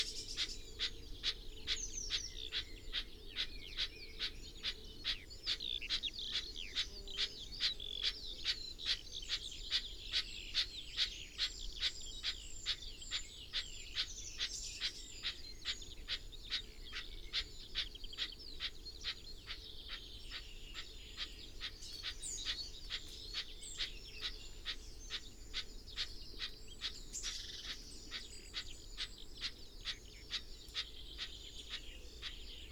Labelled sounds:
Red-legged Partridge (Alectoris rufa)
- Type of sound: call
- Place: Ryedale District (near West Lutton), North Yorkshire, England, United Kingdom
- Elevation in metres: 100
- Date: 2017-06-20 07:17